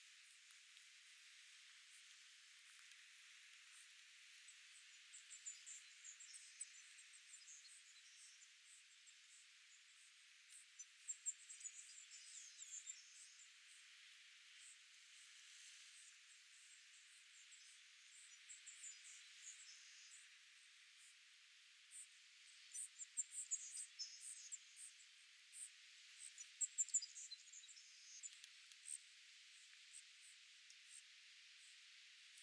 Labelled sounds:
Savannah Sparrow (Passerculus sandwichensis)